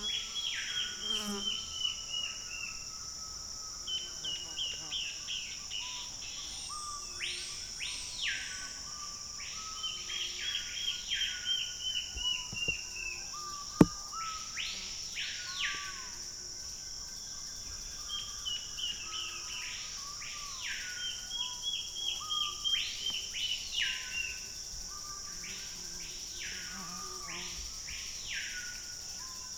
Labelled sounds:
Black-faced Antbird (Myrmoborus myotherinus)
- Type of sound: ? song